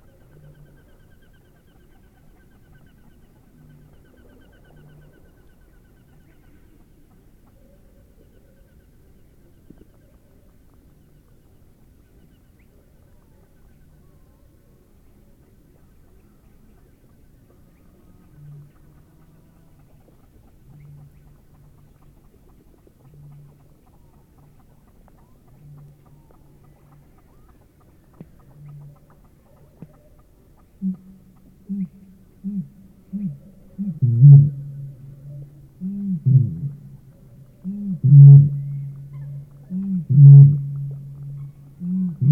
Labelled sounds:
Eurasian Bittern (Botaurus stellaris)
- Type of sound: song